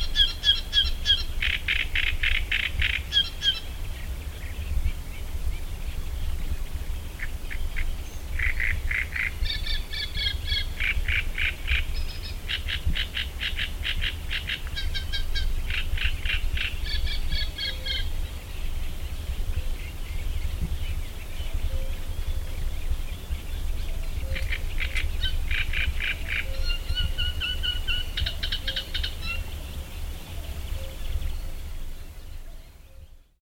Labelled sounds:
Great Reed Warbler (Acrocephalus arundinaceus)
- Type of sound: song